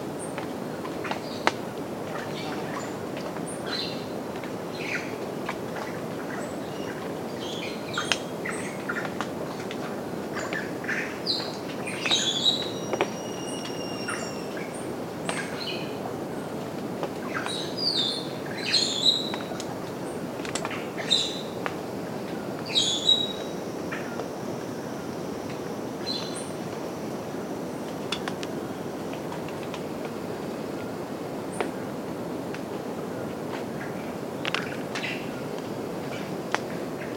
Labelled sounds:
Red-bellied Grackle (Hypopyrrhus pyrohypogaster)